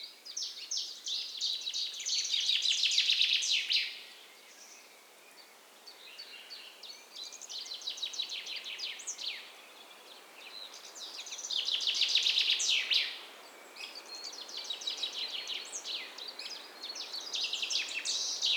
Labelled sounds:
Common Chaffinch (Fringilla coelebs)
- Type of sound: song